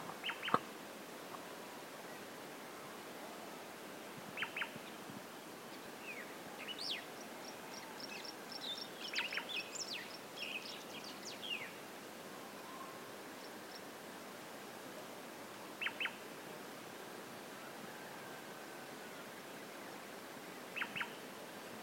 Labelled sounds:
Crimson-breasted Shrike (Laniarius atrococcineus)
- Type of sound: call
- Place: Klerksdorp, Southern DC, North West, South Africa
- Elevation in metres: 1400
- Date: 2018-09-30 07:00